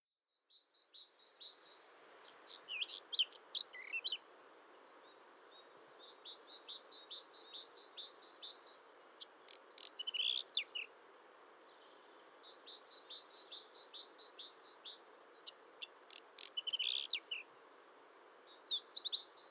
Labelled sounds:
Whinchat (Saxicola rubetra)
- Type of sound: song
- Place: Turlough Hill, Wicklow, County Wicklow, Ireland
- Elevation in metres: 700
- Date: 2022-05-07 08:30